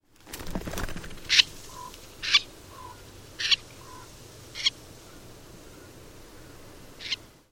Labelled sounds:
Common Snipe (Gallinago gallinago)
- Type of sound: flight call
- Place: Træna, Norway
- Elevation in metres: 0
- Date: 2017-09-24 13:00
- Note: Flushed bird